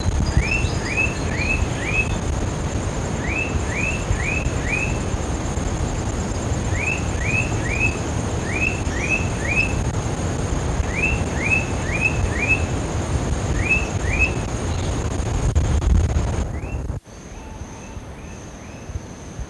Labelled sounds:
Pohnpei Flycatcher (Myiagra pluto)
- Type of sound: song
- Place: The Village Eco-Lodge, Pohnpei, Federated States of Micronesia, Micronesia
- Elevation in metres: 30